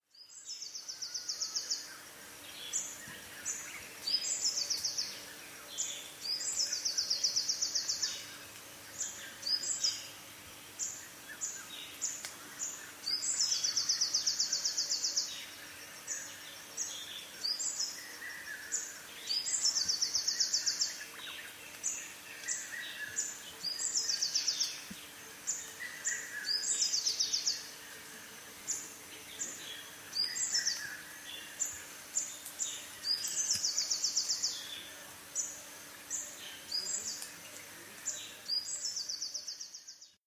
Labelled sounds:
Neergaard's Sunbird (Cinnyris neergaardi)
- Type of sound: song
- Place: Phinda Forest Lodge, KwaZulu-Natal, South Africa
- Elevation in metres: 70
- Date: 2016-11-26 05:00
- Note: No filtering. Habitat: Sand Forest. Individual calling from perch. Red-chested cuckoo in background, plus very brief Eastern Nicator at 0:20